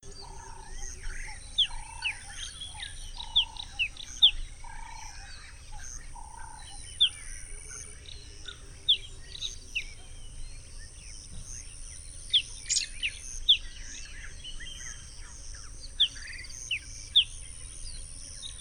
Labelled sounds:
Scarlet-chested Sunbird (Chalcomitra senegalensis)
- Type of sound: song
- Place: Rwakobo, Nyabushozi, Kiruhura, Western Region, Uganda
- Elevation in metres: 1300
- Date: 2020-03-01 10:00